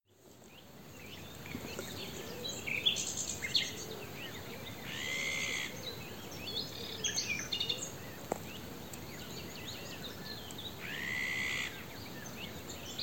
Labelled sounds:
Common Nightingale (Luscinia megarhynchos)
- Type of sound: song
- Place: Cuenca Alta del Manzanares (near Soto del Real), Madrid, Comunidad de Madrid, Spain
- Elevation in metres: 900
- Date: 2020-05-02 9:33